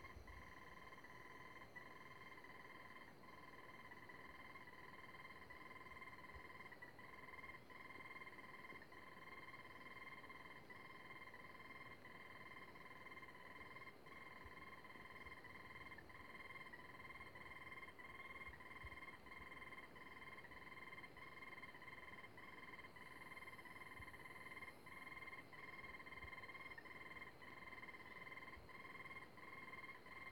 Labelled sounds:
Tatama Tapaculo (Scytalopus alvarezlopezi)
- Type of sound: song